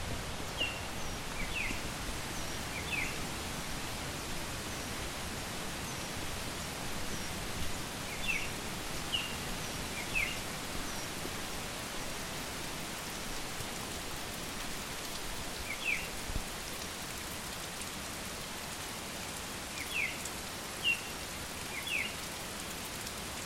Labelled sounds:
Red-crowned Ant Tanager (Habia rubica)
- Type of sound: song
- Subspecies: rubica
- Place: Serra dos Órgãos National Park - RJ, Brazil
- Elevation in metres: 1100
- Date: 2017-01-18 06:30